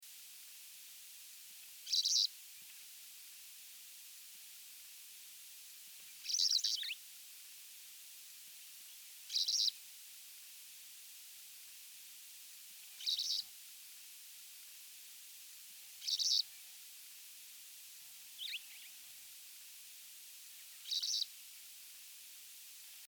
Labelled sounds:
Yellow Canary (Crithagra flaviventris)
- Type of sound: song
- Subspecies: damarensis
- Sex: male
- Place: Red Sounds Country Lodge, Gamagara Local Municipality, Kalahari District Council, Northern Cape, South Africa
- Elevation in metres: 1400
- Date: 2019-10-27 06:43